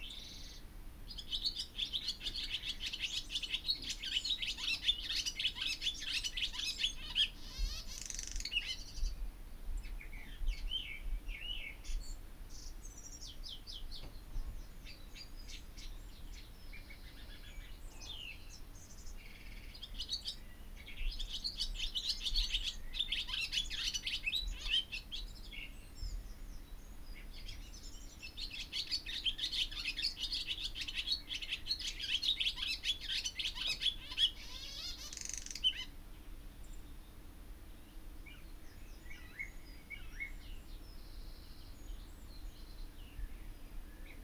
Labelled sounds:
Barn Swallow (Hirundo rustica)
- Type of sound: song